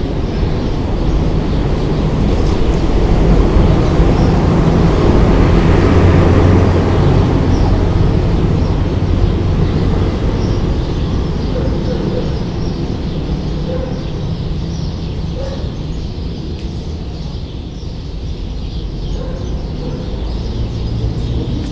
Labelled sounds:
House Sparrow (Passer domesticus)
- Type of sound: song